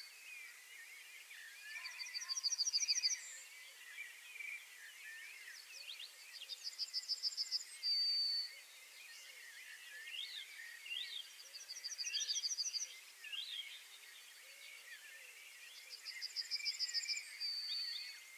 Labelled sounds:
Yellowhammer (Emberiza citrinella)
- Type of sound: song